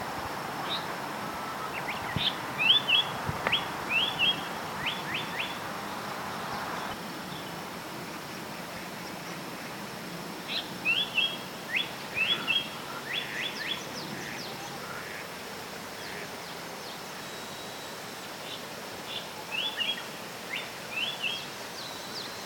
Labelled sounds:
Japanese Paradise Flycatcher (Terpsiphone atrocaudata)
- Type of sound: song
- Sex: male
- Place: Gunsan, Jeollabuk-do, South Korea
- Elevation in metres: 40
- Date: 2021-06-12 06:00